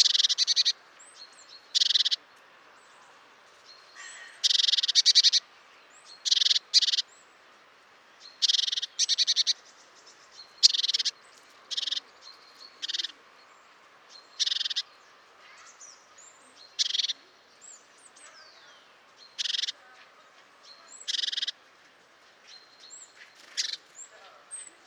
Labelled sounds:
Great Tit (Parus major)
- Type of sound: call